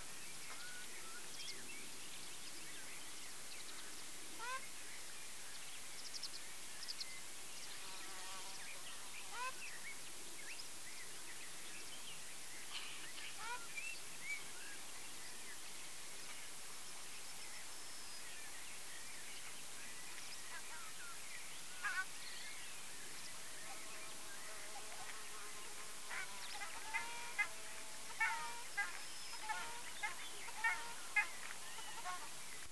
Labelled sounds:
Ruddy Shelduck (Tadorna ferruginea)